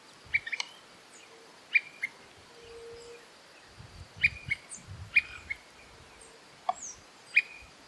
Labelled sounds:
Brown-crested Flycatcher (Myiarchus tyrannulus)
- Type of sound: call
- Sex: male, uncertain
- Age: adult
- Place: Itauçu, Fazenda Serrinha-Goiás, Brazil
- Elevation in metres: 850
- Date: 2022-07-07 9:34